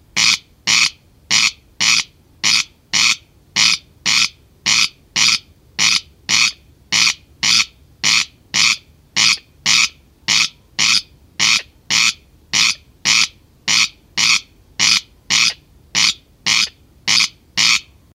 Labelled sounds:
Corn Crake (Crex crex)
- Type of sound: song